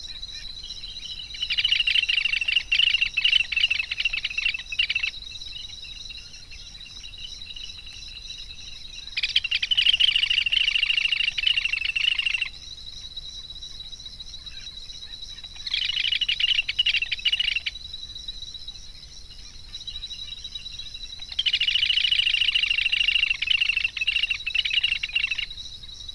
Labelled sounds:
Krattrikse (Laterallus viridis)
- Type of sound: ID certainty 100%. (Archiv. tape 357 side B track 7 seq. A)